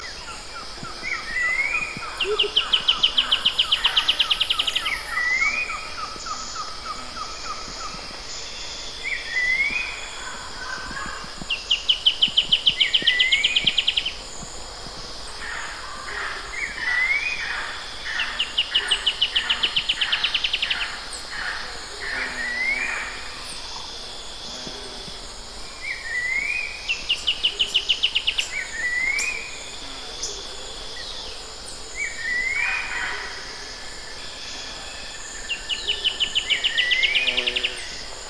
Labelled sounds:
Pygmy Antwren (Myrmotherula brachyura)
- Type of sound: song
- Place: Lower Rio Caura area, Bolivar, Venezuela
- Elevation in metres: 50
- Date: 1997-03-24 09:00
- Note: ID certainty 100%. (Archiv. tape 57 side A track 2 seq. A)